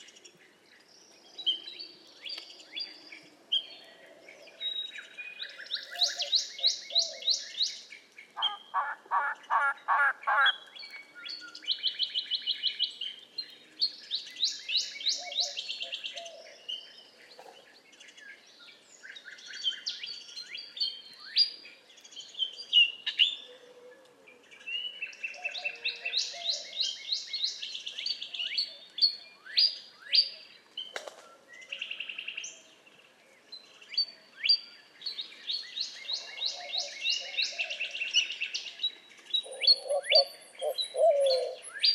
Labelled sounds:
Elegant Trogon (Trogon elegans)
- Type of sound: song